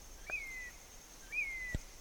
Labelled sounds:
Barred Hawk (Morphnarchus princeps)
- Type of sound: song
- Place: TCU Research Station, Costa Rica
- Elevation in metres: 700
- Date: 2011-03-16 16:00
- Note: Forest edge